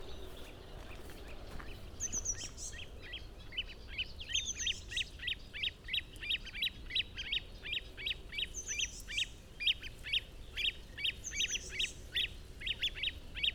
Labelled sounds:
Great Crested Grebe (Podiceps cristatus)
- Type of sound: call
- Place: Mendip District, (near Westhay), Somerset, England, United Kingdom
- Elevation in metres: 10
- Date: 2019-04-28 08:05